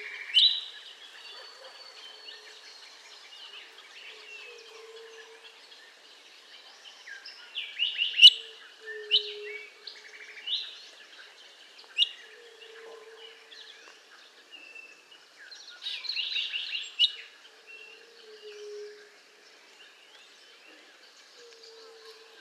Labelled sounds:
Streak-backed Oriole (Icterus pustulatus)